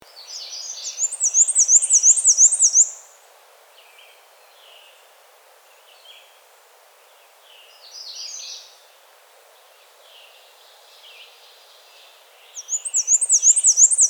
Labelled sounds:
Black-and-white Warbler (Mniotilta varia)
- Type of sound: song
- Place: Goshen, Hampshire Co., Massachusetts, United States
- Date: 2008-06-20 08:00